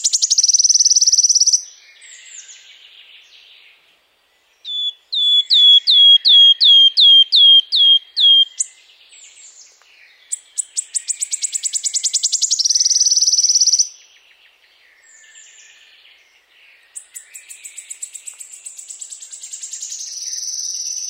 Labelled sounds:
Wood Warbler (Phylloscopus sibilatrix)
- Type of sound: song